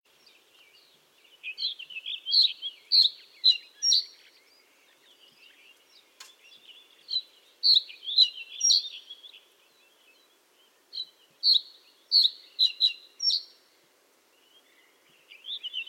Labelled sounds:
Common Reed Bunting (Emberiza schoeniclus)
- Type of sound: song
- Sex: male
- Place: Nordli, Lierne, Trøndelag, Norway
- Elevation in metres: 600
- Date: 2020-06-21 23:55